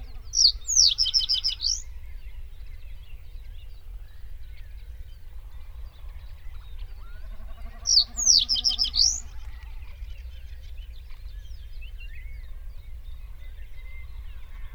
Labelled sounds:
Common Reed Bunting (Emberiza schoeniclus)
- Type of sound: song